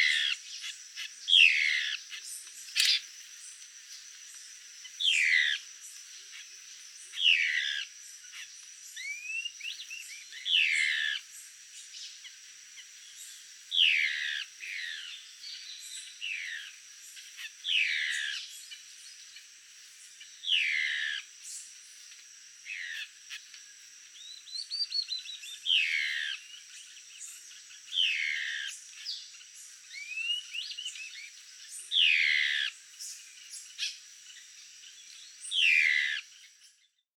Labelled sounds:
Bicolored Antbird (Gymnopithys bicolor)